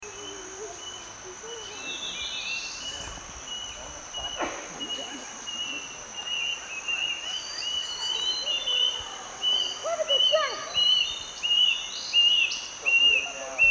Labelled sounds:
Yellow-breasted Boatbill (Machaerirhynchus flaviventer)
- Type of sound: song
- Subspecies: novus
- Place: Boana, Morobe Province, Papua New Guinea
- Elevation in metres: 890
- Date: 1996-08-17 12:00
- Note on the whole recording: Reference: NG6-7: 18:50-19:15, 20:40